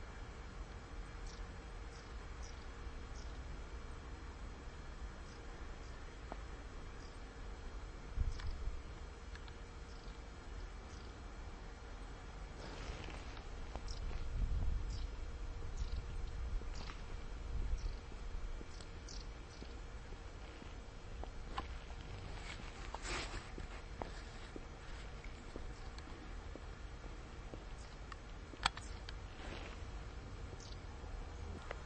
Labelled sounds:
Long-tailed Tit (Aegithalos caudatus)
- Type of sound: call